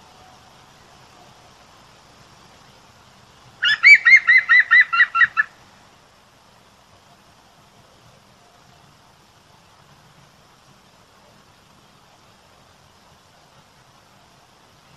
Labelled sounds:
European Green Woodpecker (Picus viridis)
- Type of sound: call